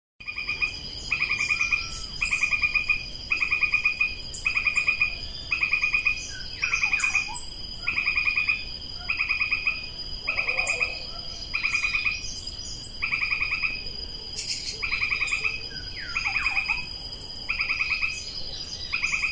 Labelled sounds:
White-crowned Tapaculo (Scytalopus atratus)
- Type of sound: song
- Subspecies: confusus
- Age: adult
- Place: Ibagué, Ibagué, Tolima, Colombia
- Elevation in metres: 1200
- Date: 2020-12-20 06:30
- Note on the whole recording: Adulto cantando en borde de bosque cerca a un pastizal